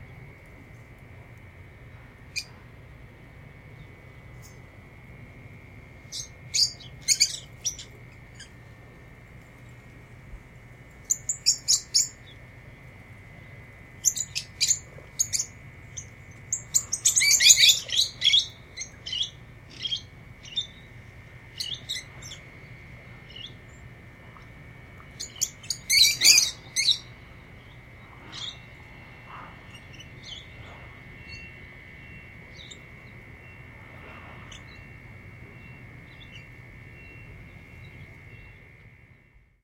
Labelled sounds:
Rosy-faced Lovebird (Agapornis roseicollis)
- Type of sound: call